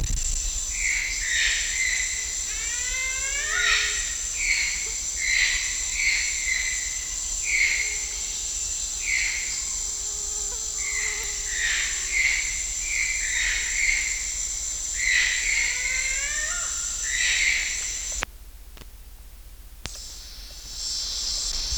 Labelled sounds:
Grey-headed Kite (Leptodon cayanensis)
- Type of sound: call
- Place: Bahia; fazenda (Fausto's Fazenda) just to the west of Colonia, near Una, Brazil
- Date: 2004-02-11
- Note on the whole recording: Previously published on AVoCet as AV8207. Certainty: 100%. ID determined by: not specifically indicated; recordist normally sees birds recorded and indicates if any question. Response to playback. GPS: rough estimate